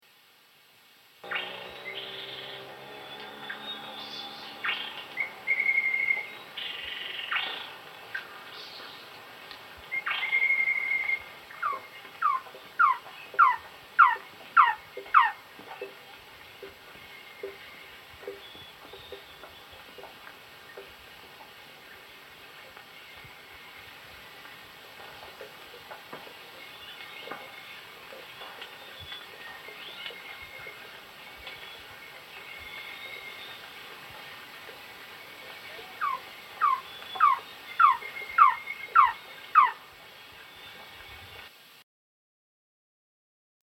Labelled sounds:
Red-headed Trogon (Harpactes erythrocephalus)
- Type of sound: call, song
- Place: Tam Dao, Vietnam